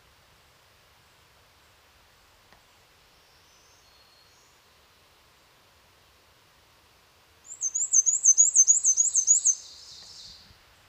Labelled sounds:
Black-and-white Warbler (Mniotilta varia)
- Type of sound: song